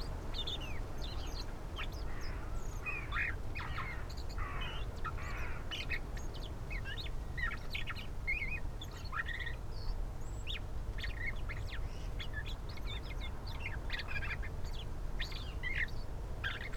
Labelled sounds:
Common Blackbird (Turdus merula)
- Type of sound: subsong